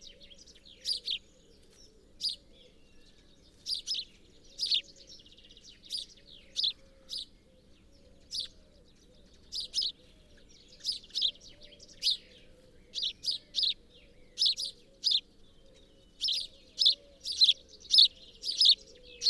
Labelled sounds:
House Sparrow (Passer domesticus)
- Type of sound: call